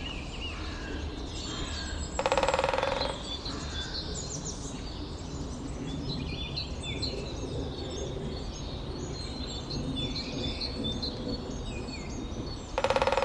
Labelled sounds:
Great Spotted Woodpecker (Dendrocopos major)
- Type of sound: drumming